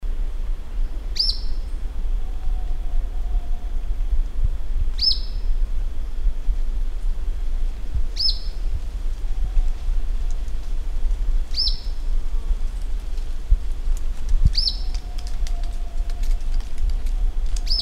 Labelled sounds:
Violaceous Euphonia (Euphonia violacea)
- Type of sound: call
- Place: Marliéria, Marliéria, Minas Gerais, Brazil
- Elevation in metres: 550
- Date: 2015-09-07 10:00